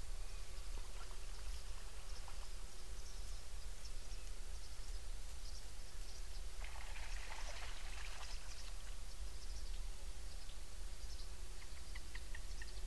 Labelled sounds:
Common Moorhen (Gallinula chloropus)
- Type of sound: call